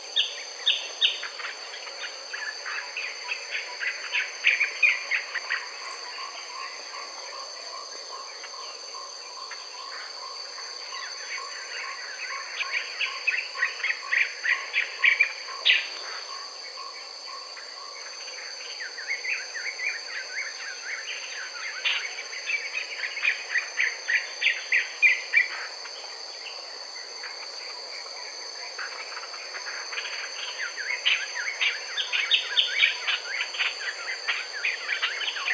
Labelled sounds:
Cabanis's Greenbul (Phyllastrephus cabanisi)